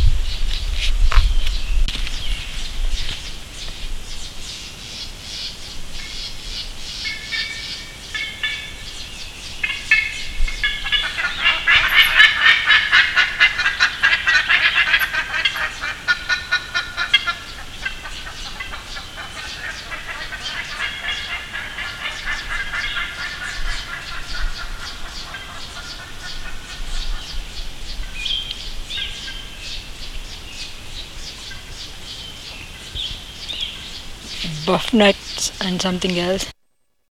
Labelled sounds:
Black-faced Ibis (Theristicus melanopis)